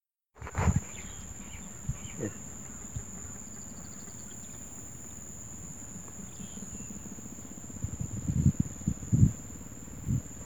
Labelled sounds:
Spotted Rail (Pardirallus maculatus)
- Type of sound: alarm call, call, song
- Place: Provincia de Guanacaste, Costa Rica
- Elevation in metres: 30
- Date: 2017-07-04 08:00